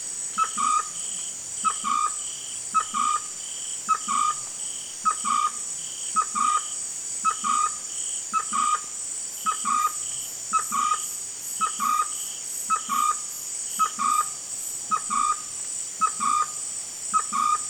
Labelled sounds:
Chestnut-headed Crake (Rufirallus castaneiceps)
- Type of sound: song